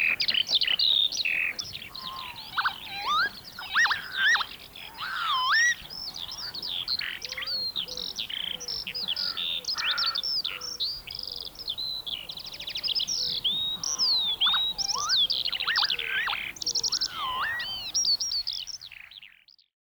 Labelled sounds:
Northern Lapwing (Vanellus vanellus)